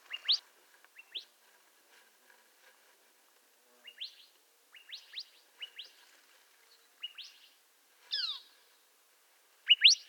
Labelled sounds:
Curve-billed Thrasher (Toxostoma curvirostre)
- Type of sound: call